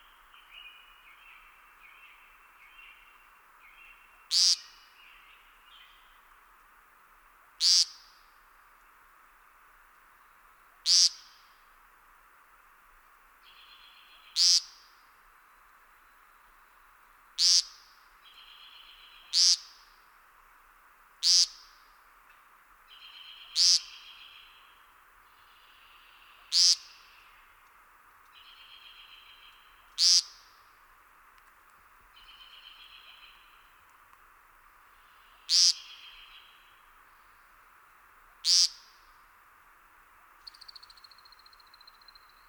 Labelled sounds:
American Woodcock (Scolopax minor)
- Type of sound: peent